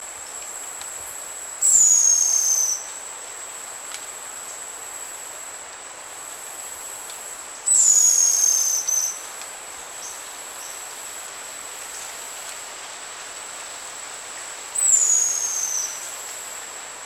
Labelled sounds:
White-whiskered Puffbird (Malacoptila panamensis)
- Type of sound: song
- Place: El Placer, Esmeraldas, Ecuador
- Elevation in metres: 600
- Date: 1992-12-15 08:00
- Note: ID certainty 100%. (Archiv. tape 22 side A track 10 seq. A)